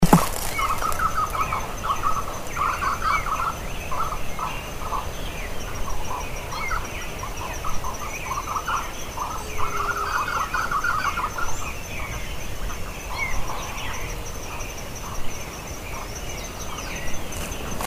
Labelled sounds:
Greater Ani (Crotophaga major)
- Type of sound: call
- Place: Estacion Biologica Corrientes, San Cayetano (San Cosme), Corrientes, Argentina
- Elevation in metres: 50
- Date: 2011-12-14